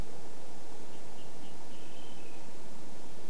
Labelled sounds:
Water Rail (Rallus aquaticus)
- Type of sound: nocturnal flight call, song
- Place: Beaumont-lès-Valence, Drôme, Auvergne-Rhône-Alpes, France
- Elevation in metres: 150
- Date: 2020-04-09 01:37